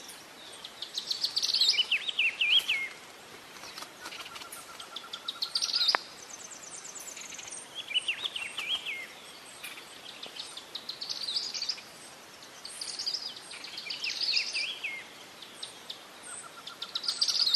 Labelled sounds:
Rufous-browed Peppershrike (Cyclarhis gujanensis)
- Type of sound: song